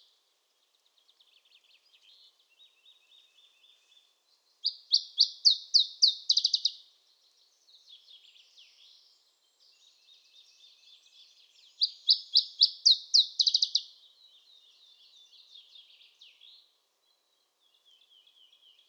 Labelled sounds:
Iberian Chiffchaff (Phylloscopus ibericus)
- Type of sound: song